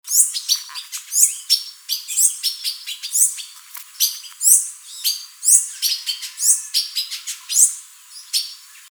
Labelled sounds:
Silver-beaked Tanager (Ramphocelus carbo)
- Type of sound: song
- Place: Finca San Jorge, Morelia/Caquetá, Colombia
- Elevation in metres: 240
- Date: 2020-05-11 13:30